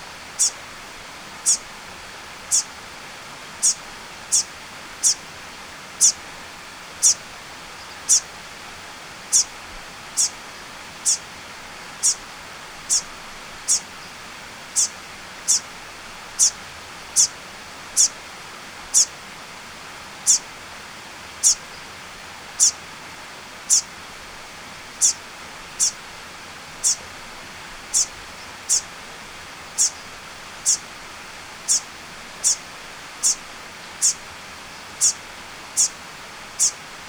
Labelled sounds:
Yellow-bellied Seedeater (Sporophila nigricollis)
- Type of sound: chamado